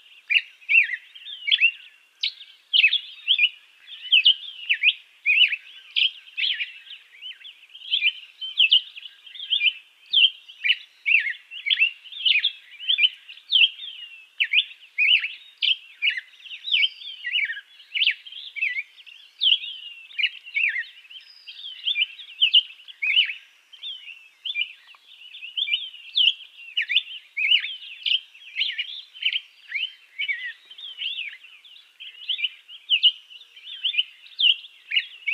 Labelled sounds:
Black-headed Grosbeak (Pheucticus melanocephalus)
- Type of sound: dawn song